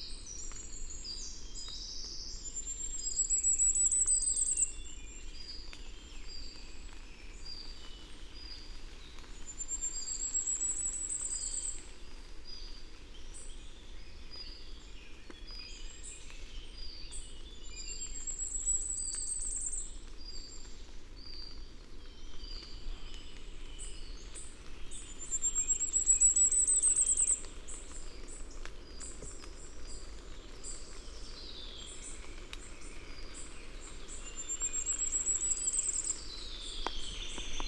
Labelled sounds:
Common Firecrest (Regulus ignicapilla)